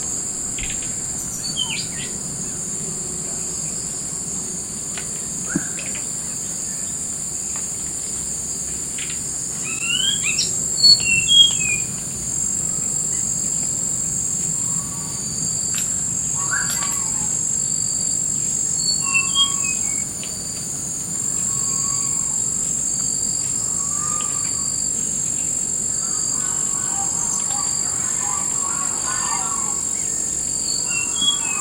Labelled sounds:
Mangrove Blue Flycatcher (Cyornis rufigastra)
- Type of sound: song
- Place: Air Hitam Dalum, Perak, Malaysia
- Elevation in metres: 20
- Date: 2013-09-01 11:00